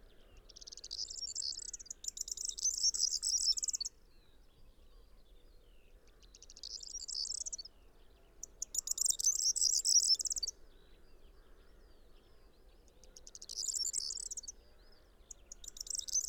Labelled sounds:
Corn Bunting (Emberiza calandra)
- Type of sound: song